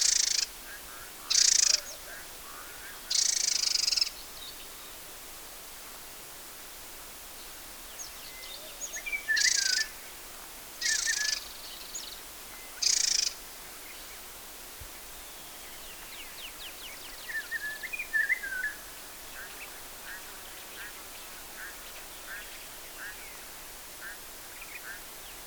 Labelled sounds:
Herero Chat (Namibornis herero)
- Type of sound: song